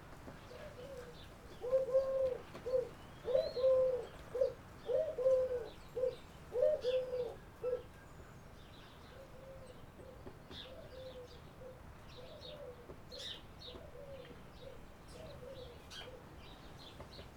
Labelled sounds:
Eurasian Collared Dove (Streptopelia decaocto)
- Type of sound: call